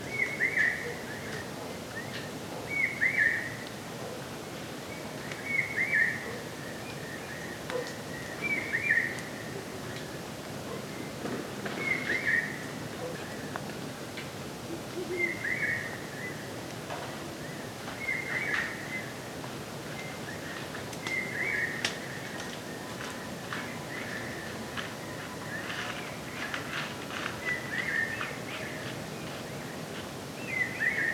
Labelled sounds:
Large Hawk-Cuckoo (Hierococcyx sparverioides)
- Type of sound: song